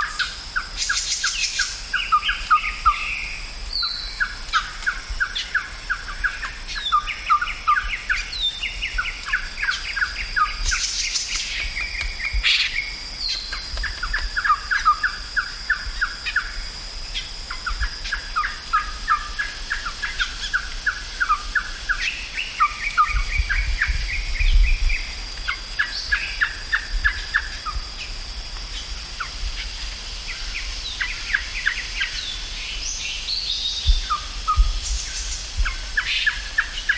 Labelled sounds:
Grey-cheeked Tit-Babbler (Mixornis flavicollis)